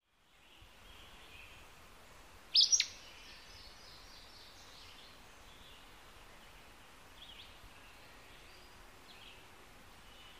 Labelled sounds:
Acadian Flycatcher (Empidonax virescens)
- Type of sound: call, song
- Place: Borden Creek, Bankhead National Forest, Lawrence County, Alabama, United States
- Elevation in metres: 190
- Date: 2019-05-27 08:00
- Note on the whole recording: "Pipping" calls and song. Bird was moving from perch to perch in hardwood tree near bank of creek flowing through mixed mature mesic forest. The bird was about 20 feet from the recordist and about 20 feet above ground. Recording slightly amplified